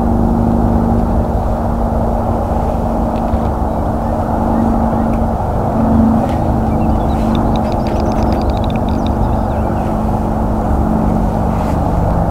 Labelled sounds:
Great Snipe (Gallinago media)
- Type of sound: song